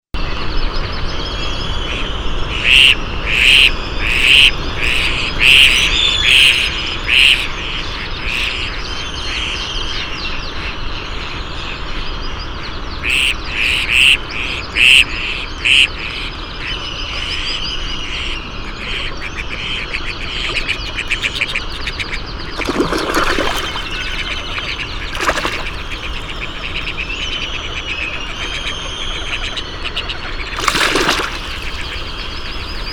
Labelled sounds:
Laysan Duck (Anas laysanensis)
- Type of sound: call
- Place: Sand Island Midway Atoll, United States
- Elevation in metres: 3
- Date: 2012-03-18 07:00
- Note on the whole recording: Five laysan duck ... coming and going in a 'seep'